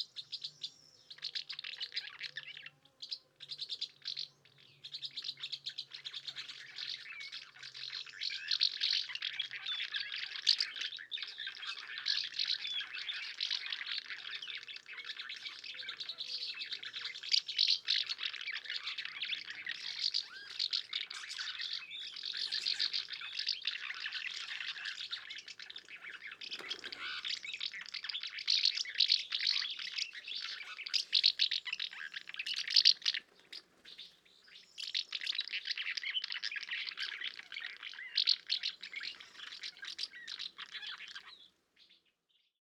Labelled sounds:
Common House Martin (Delichon urbicum)